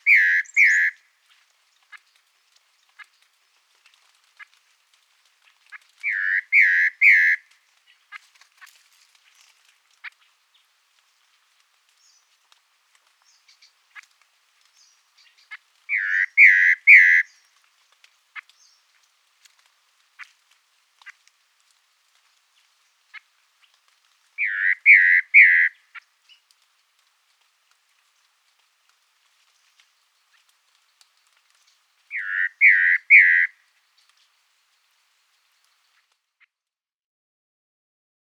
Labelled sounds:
Spot-breasted Parrotbill (Paradoxornis guttaticollis)
- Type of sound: song